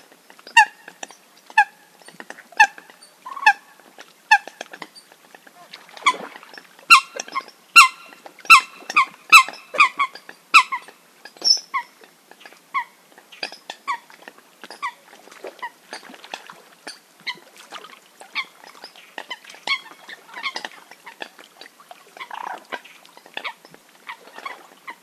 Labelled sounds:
Eurasian Coot (Fulica atra)
- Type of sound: call